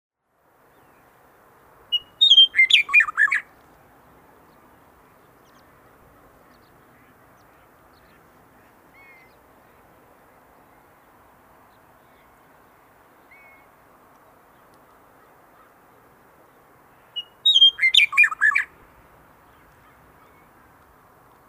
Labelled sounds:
Western Meadowlark (Sturnella neglecta)
- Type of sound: song
- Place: Tijuana Slough NWR, trail from south end of 5th street, Imperial Beach, California, United States
- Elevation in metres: 0
- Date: 2020-04-09 07:16